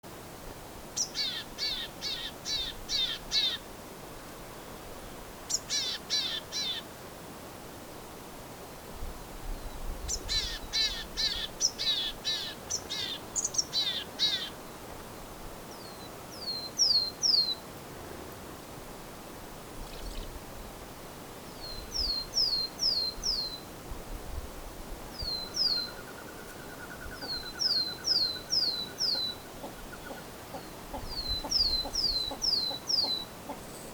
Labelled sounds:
Grey-headed Chickadee (Poecile cinctus)
- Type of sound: call, song
- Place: Momskiy Natsional'nyy Ulus, Sakha Republic, Russian Federation
- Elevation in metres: 500
- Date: 2021-06-13 05:30